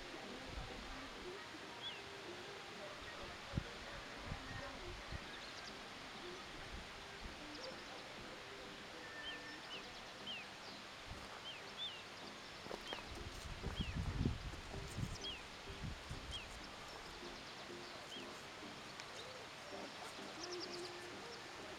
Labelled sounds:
Little Ringed Plover (Charadrius dubius)